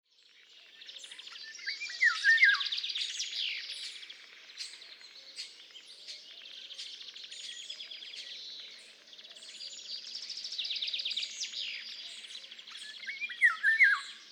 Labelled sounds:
Eurasian Golden Oriole (Oriolus oriolus)
- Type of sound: song
- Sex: male
- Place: Biebrza National Park, Poland
- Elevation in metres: 110
- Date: 2016-05-11 04:20